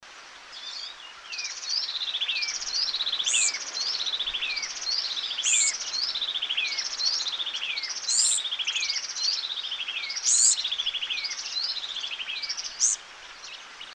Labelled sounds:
Hunter's Cisticola (Cisticola hunteri)
- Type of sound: song
- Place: Kirinyaga County, Kenya
- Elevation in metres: 2100
- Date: 2018-11-13 13:15